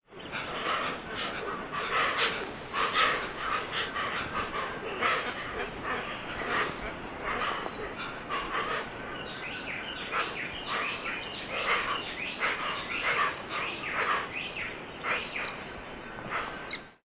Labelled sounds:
Hoatzin (Opisthocomus hoazin)
- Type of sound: call
- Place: Cocha Camungo, Madre de Dios, Peru
- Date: 2009-07-25 10:30
- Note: ID certainty 100%. (Archiv. tape 544 side A track 111 seq. A)